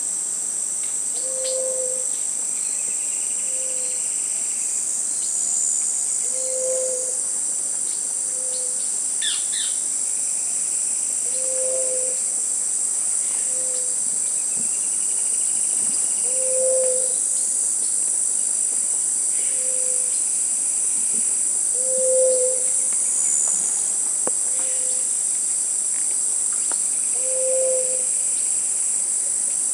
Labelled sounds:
Grey-fronted Dove (Leptotila rufaxilla)
- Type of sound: song
- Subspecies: dubusi
- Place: Sani Lodge, Sucumbíos, Ecuador
- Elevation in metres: 240
- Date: 2019-05-19 16:00